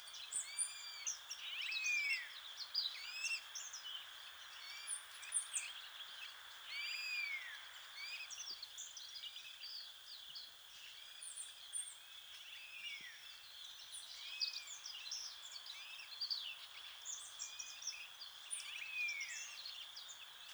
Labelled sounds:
Chestnut-sided Shrike-Vireo (Vireolanius melitophrys)
- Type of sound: song
- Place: San Pablo Etla, San Pablo Etla, Oaxaca, Mexico
- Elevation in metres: 2300
- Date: 2023-07-01 06:14